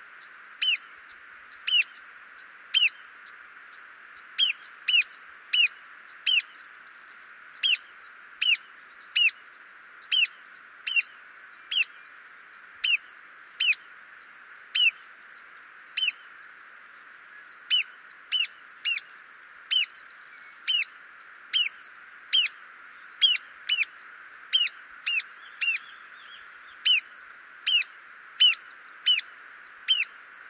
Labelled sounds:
Creamy-crested Spinetail (Cranioleuca albicapilla)
- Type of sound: song